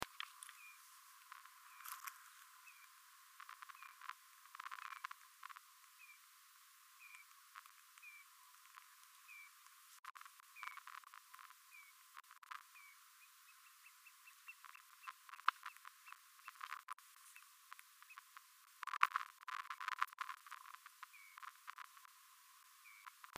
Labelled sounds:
Eurasian Dotterel (Charadrius morinellus)
- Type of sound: flight call
- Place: Gmina Osieczna, Greater Poland Voivodeship (near Jeziorki, Leszno County), leszczyński, Greater Poland Voivodeship, Poland
- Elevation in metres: 90
- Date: 2014-08-13 18:00
- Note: Low frequencies were cut. Bird flying over the observer